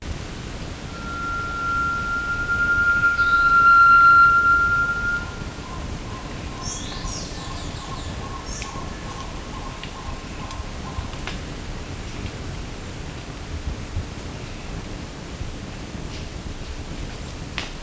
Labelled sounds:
Brazilian Tinamou (Crypturellus strigulosus)
- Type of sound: song
- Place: Noel Kempff Mercado National Park, El Ecanto, Bolivia
- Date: 2002-11-29 10:15
- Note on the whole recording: Distance to mike: 20 m. Habitat: Evergreen lowland forest, Terra firme forest. Ref: NKM12B570